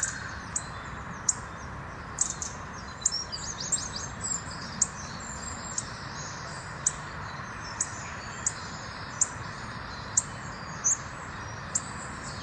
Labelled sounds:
Hawfinch (Coccothraustes coccothraustes)
- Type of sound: call